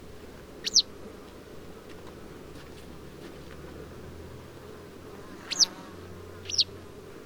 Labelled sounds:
Citrine Wagtail (Motacilla citreola)
- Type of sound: call
- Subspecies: citreola
- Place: Kocsu, Kazakhstan
- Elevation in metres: 228
- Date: 2011-04-07 16:02